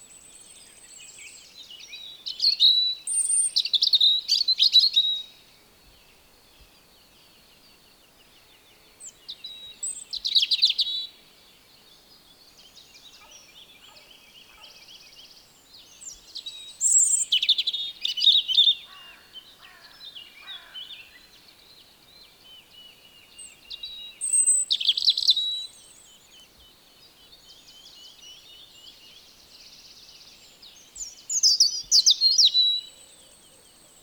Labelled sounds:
European Robin (Erithacus rubecula)
- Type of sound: song